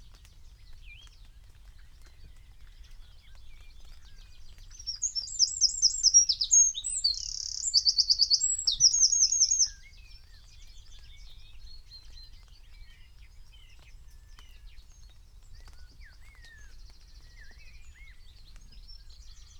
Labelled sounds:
Eurasian Wren (Troglodytes troglodytes)
- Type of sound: song